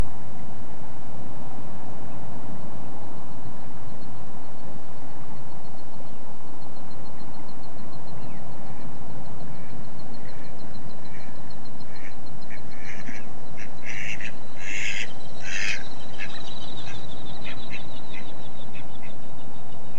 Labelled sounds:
Mallard (Anas platyrhynchos)
- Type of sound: nocturnal flight call
- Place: Ballyvoge, Cork, County Cork, Ireland
- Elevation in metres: 50
- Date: 2021-10-12 03:30